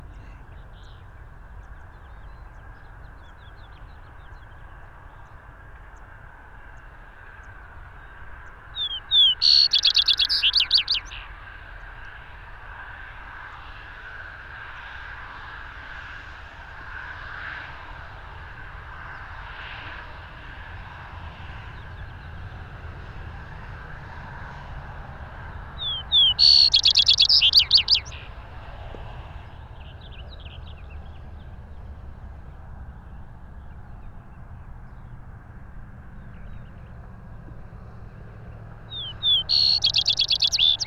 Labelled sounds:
Vesper Sparrow (Pooecetes gramineus)
- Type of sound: Highway noise, song
- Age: adult
- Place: Ely, White Pine County, Nevada, United States
- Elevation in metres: 2000
- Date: 2021-05-10 07:30
- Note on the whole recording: Recording was normalized. Bird singing in a short sagebrush and rabbitbrush open flat. Singing at 0.5 meters from the ground